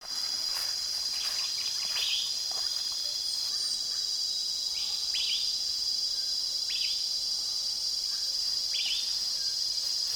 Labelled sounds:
Sombre Greenbul (Andropadus importunus)
- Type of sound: call
- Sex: male
- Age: adult
- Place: Woodbush area, Tzaneen, Limpopo, South Africa
- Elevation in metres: 1500
- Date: 2021-12-02 09:30